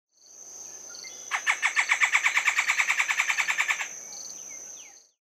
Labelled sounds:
Red-bellied Woodpecker (Melanerpes carolinus)
- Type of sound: call
- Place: Sugarloaf Key, Monroe County, Florida, United States
- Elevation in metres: 0
- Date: 2014-05-23 08:21